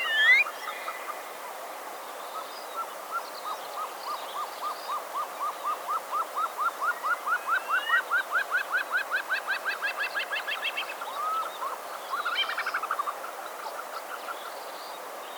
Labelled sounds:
Altai Snowcock (Tetraogallus altaicus)